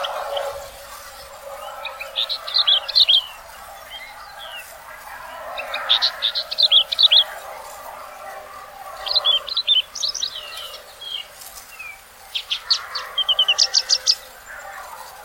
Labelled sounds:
Horsfield's Bush Lark (Mirafra javanica)
- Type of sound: song